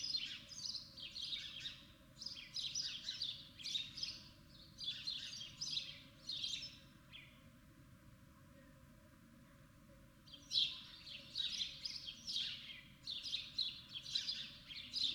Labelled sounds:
House Sparrow (Passer domesticus)